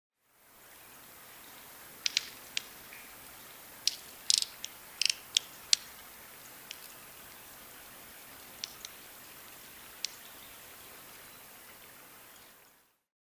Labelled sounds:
Green Kingfisher (Chloroceryle americana)
- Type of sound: call, flight call
- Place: Patagonia Lake SP, Santa Cruz County, Arizona, United States
- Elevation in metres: 1200
- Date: 2016-12-27 13:23
- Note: rapid calls in flight